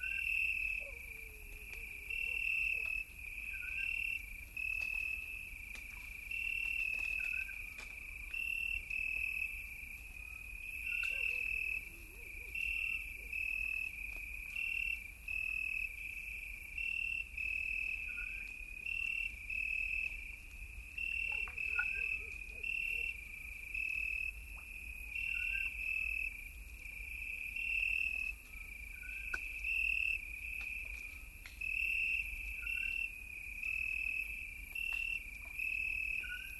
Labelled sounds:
Eurasian Scops Owl (Otus scops)
- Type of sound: song